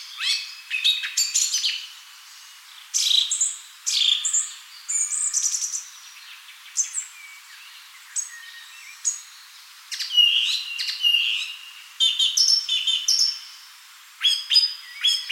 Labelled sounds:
Song Thrush (Turdus philomelos)